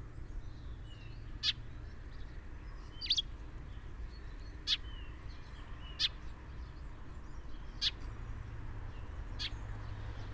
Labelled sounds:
Eurasian Tree Sparrow (Passer montanus)
- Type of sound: call